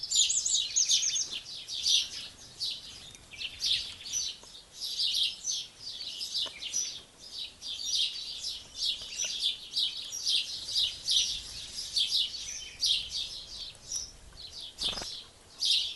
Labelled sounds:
House Sparrow (Passer domesticus)